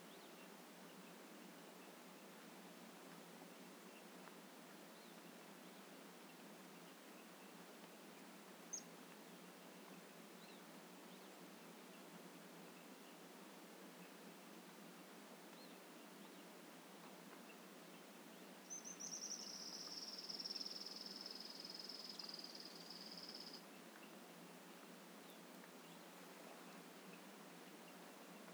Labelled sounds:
White-browed Spinetail (Hellmayrea gularis)
- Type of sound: song